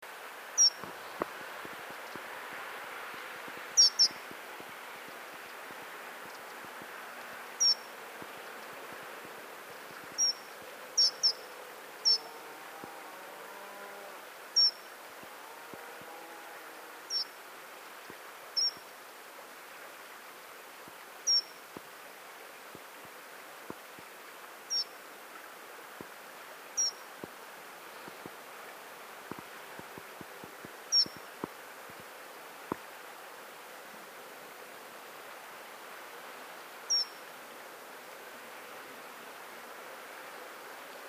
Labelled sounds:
Dunnock (Prunella modularis)
- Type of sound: call
- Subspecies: occidentalis
- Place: Wallington Hall, Northumberland, United Kingdom
- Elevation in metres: 122
- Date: 2010-11-25 14:00